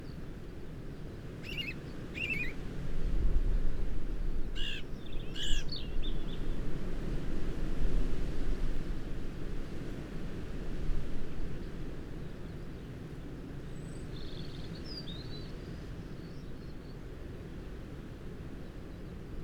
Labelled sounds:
Song Thrush (Turdus philomelos)
- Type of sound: song
- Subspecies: clarkei
- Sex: male
- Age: adult
- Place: Ryedale District, (near Helperthorpe), North Yorkshire, England, United Kingdom
- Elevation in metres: 80
- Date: 2021-02-20 07:58